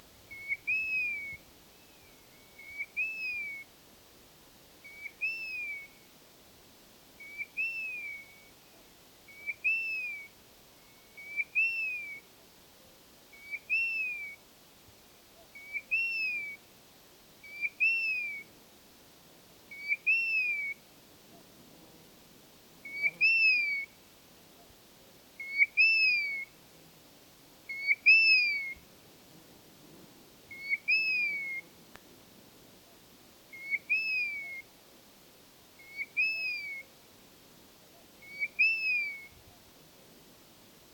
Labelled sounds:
European Golden Plover (Pluvialis apricaria)
- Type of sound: song
- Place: Kroppbäckkölen, Vedungsfjällen, Härjedalen, Sweden
- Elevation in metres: 900
- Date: 2019-06-19 07:00